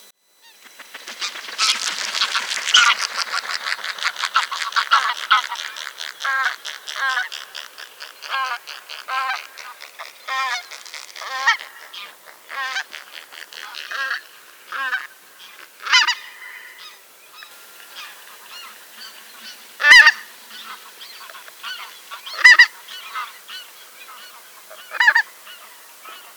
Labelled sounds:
Greater White-fronted Goose (Anser albifrons)
- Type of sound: flight call
- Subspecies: albifrons
- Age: adult
- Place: TISNES, TROMSØ, Norway
- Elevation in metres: 0
- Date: 2021-04-22 21:30
- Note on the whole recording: Mixpre3 II Telinga stereo 0C and snowy weather, bird feeding with Anser anser and took off